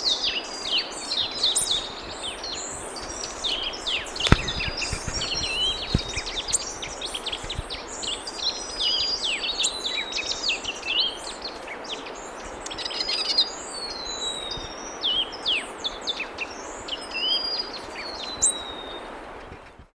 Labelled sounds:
Scarlet-bellied Mountain Tanager (Anisognathus igniventris)
- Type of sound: song